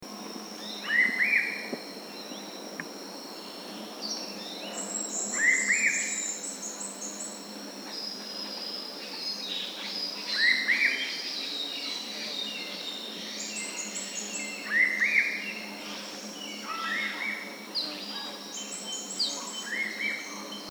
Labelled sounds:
Ornate Pitta (Pitta concinna)
- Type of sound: call, song
- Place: Kisol, Flores, Indonesia
- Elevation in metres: 160
- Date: 2012-08-13 07:00
- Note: There seem to be two birds singing on this track